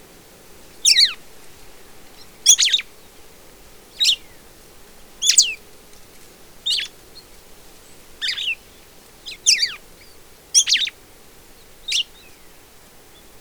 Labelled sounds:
Red-cowled Cardinal (Paroaria dominicana)